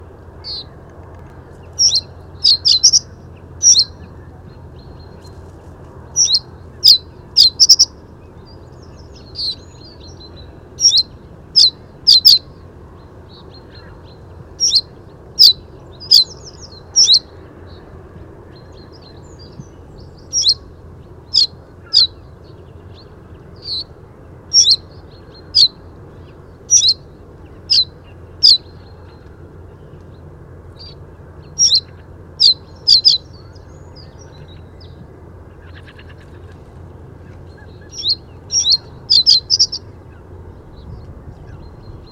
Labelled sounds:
Common Reed Bunting (Emberiza schoeniclus)
- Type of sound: song
- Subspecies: schoeniclus
- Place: Montfoort, Montfoort, Utrecht, Netherlands
- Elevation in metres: 0
- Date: 2022-02-27 07:50